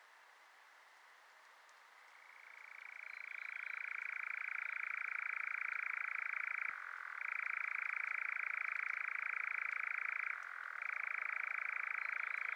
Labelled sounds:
European Nightjar (Caprimulgus europaeus)
- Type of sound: song